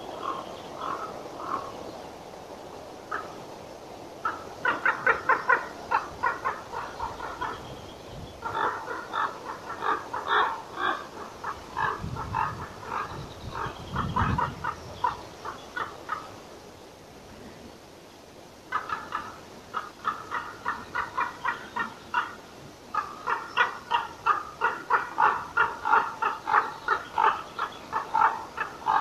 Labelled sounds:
Northern Raven (Corvus corax)
- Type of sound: call